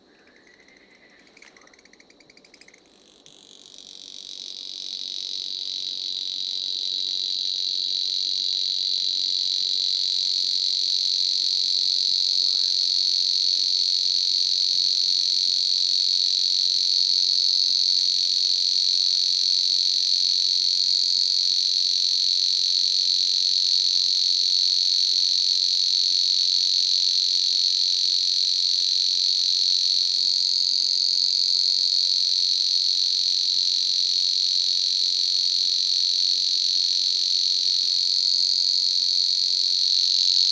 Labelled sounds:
Savi's Warbler (Locustella luscinioides)
- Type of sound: call, song
- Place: Gif-sur-Yvette, Essonne, Île-de-France, France
- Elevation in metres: 70
- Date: 2020-05-30 05:00